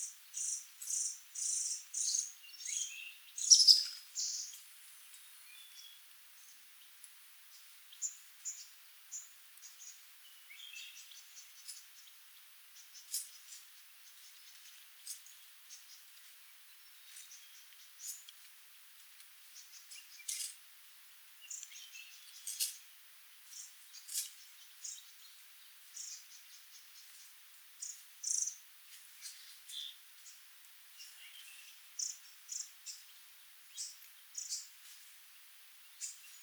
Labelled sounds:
Sooty Babbler (Stachyris herberti)
- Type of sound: call